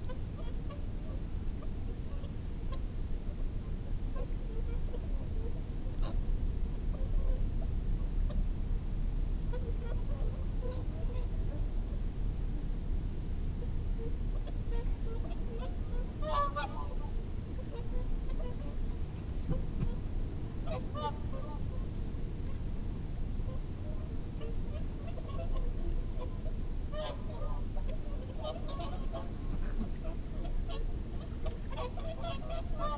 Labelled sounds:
Whooper Swan (Cygnus cygnus)